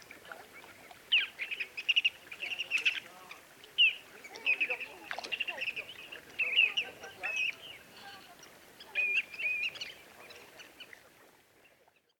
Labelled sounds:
Ruddy Turnstone (Arenaria interpres)
- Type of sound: call
- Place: Port du Pavé (near Charron), Charente-Maritime, Nouvelle-Aquitaine, France
- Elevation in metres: 0
- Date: 2021-09-24 17:30